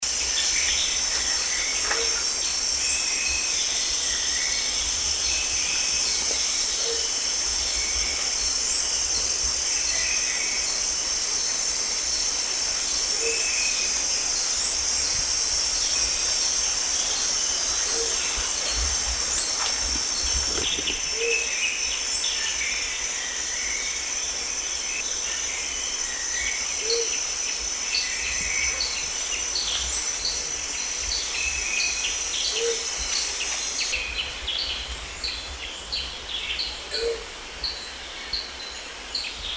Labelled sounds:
Scaly Ground Roller (Geobiastes squamiger)
- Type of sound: song
- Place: Mantadia National Park, Moramanga, Toamasina, Madagascar
- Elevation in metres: 950
- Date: 2013-12-17 10:30
- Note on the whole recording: distant bird at first getting closer